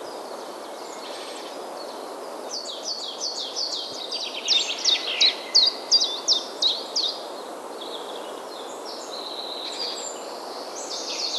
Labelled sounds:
Common Chiffchaff (Phylloscopus collybita)
- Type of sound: song